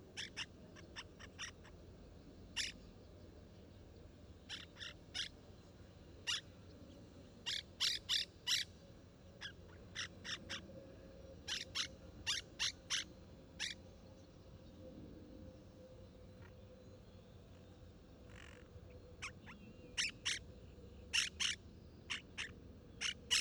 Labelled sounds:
Monk Parakeet (Myiopsitta monachus)
- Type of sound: call